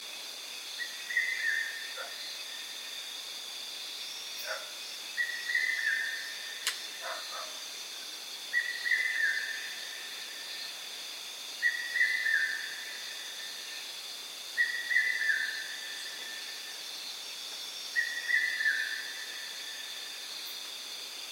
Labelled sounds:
Red-chested Cuckoo (Cuculus solitarius)
- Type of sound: song
- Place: Mullers Mountain Lodge, Lushoto, Tanga Region, Tanzania
- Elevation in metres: 1600
- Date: 2018-12-17 04:30
- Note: Zoom H6 EM-172